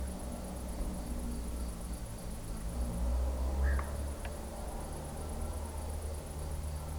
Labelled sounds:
Black-crowned Night Heron (Nycticorax nycticorax)
- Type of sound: nocturnal flight call
- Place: Lasseubetat, Pyrénées-Atlantiques, Nouvelle-Aquitaine, France
- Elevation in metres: 300
- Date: 2021-06-25 22:30